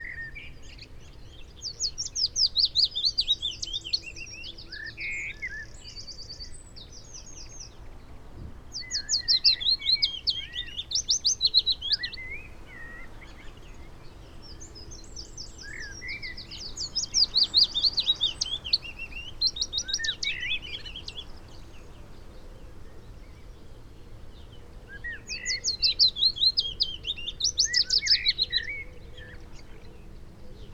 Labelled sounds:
Willow Warbler (Phylloscopus trochilus)
- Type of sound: song
- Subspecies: trochilus
- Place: Ryedale District, (near Helperthorpe), North Yorkshire, England, United Kingdom
- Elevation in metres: 80
- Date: 2019-05-30 04:47